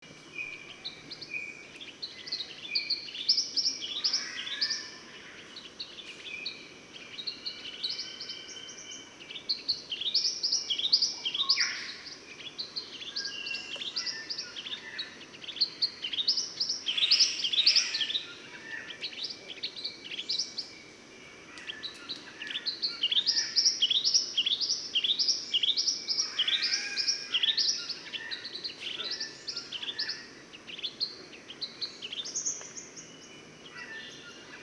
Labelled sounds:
Brown Gerygone (Gerygone mouki)
- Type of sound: song
- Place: East Barron, Queensland, Australia
- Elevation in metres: 700
- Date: 2011-11-03 19:30